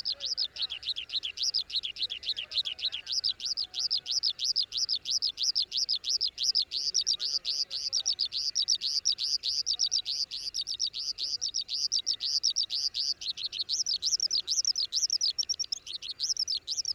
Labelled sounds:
Oriental Skylark (Alauda gulgula)
- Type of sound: song